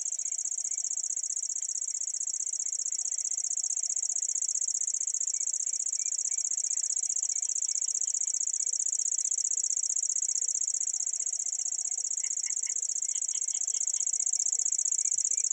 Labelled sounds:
Lanceolated Warbler (Locustella lanceolata)
- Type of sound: song